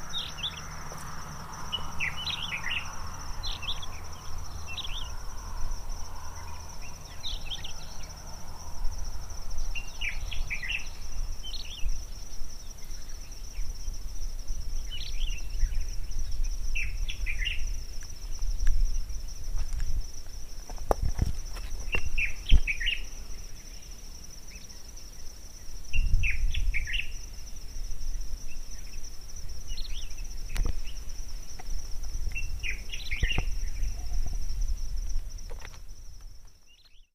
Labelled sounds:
White-spectacled Bulbul (Pycnonotus xanthopygos)
- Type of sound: song